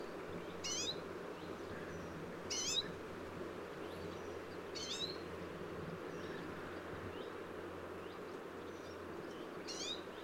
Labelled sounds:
Common Redpoll (Acanthis flammea)
- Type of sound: call
- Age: juvenile
- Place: Gedser, Vesterhave, Falster, Denmark
- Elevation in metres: 8
- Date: 2017-08-10 07:11